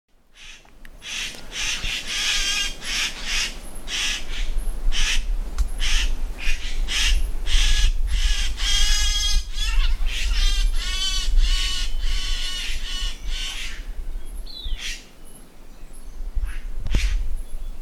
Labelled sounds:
Unicolored Jay (Aphelocoma unicolor)
- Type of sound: begging call, call
- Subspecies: griscomi
- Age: juvenile
- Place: RN Dipilto-Jalapa--Sendero Las Huellas del Mogoton (arriba del 1600 m), Nueva Segovia, Nicaragua
- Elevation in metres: 1900
- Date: 2016-06-14 07:00
- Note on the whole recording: Longer series of calls between an apparent pair of Aphelocoma unicolor and their begging young. Birds were seen and photographed